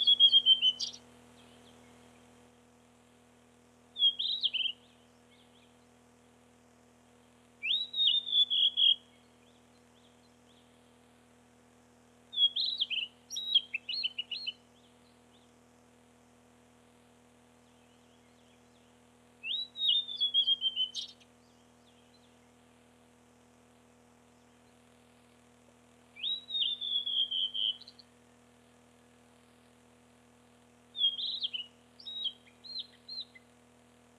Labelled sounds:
Blue-and-white Flycatcher (Cyanoptila cyanomelana)
- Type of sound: song